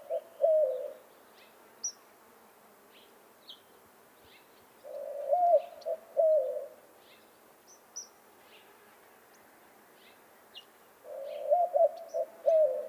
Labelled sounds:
White-winged Dove (Zenaida asiatica)
- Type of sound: song